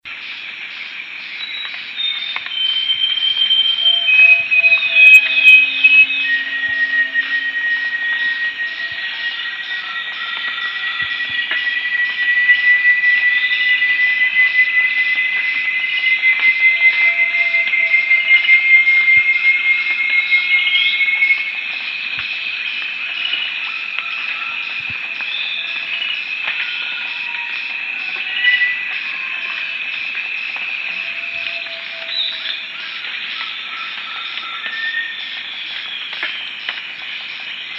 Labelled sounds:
Southern Nightingale-Wren (Microcerculus marginatus)
- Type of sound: call, song
- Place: Rio Chandless, Parque Estadual Chandless, Manoel Urbano, Acre, Brazil
- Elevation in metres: 180
- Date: 2008-02-25 7:55
- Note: DCB 611-22